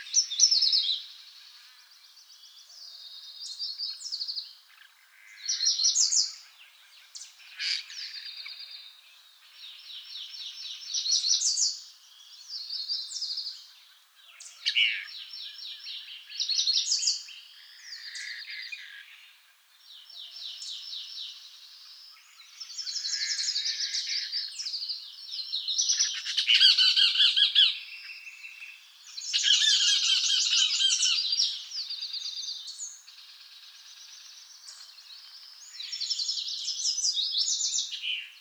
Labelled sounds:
Cassin's Kingbird (Tyrannus vociferans)
- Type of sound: call